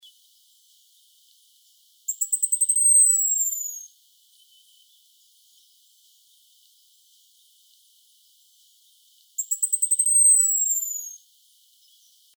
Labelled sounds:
Green-and-black Fruiteater (Pipreola riefferii)
- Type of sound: song
- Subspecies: riefferii
- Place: Planada de las Diglossas, Colombia
- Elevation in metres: 2000
- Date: 2021-03-21 10:30